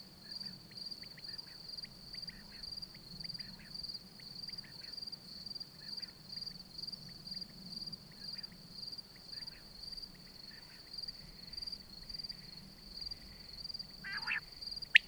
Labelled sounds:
Common Quail (Coturnix coturnix)
- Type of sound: song